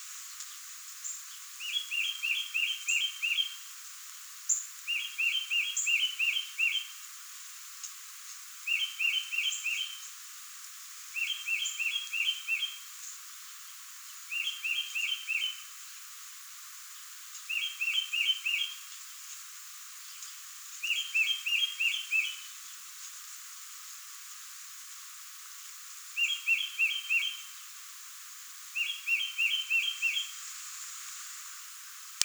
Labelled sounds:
Tufted Titmouse (Baeolophus bicolor)
- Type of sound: song
- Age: adult
- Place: Jackson, Jackson County, Michigan, United States
- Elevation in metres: 300
- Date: 2023-02-06 10:14
- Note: Filtered low frequency noise using Raven Lite, amplified with Audacity